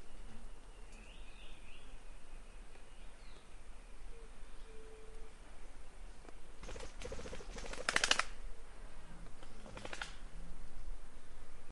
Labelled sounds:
White-tipped Dove (Leptotila verreauxi)
- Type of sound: song